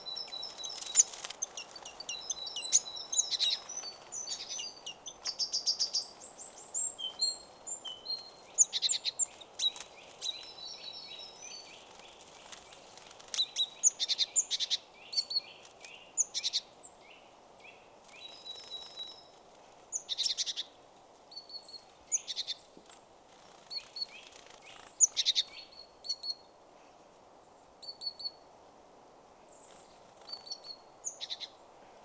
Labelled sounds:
Great Tit (Parus major)
- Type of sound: call
- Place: Baggböle, Umeå, Västerbottens län, Sweden
- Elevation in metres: 10
- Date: 2018-04-02 10:30
- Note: Fight between 3-4 birds